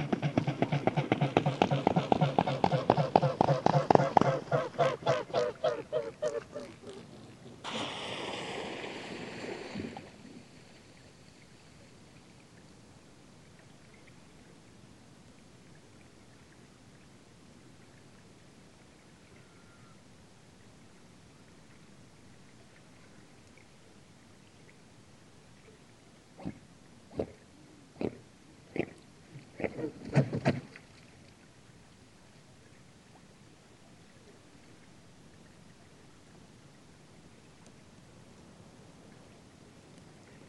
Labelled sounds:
Mute Swan (Cygnus olor)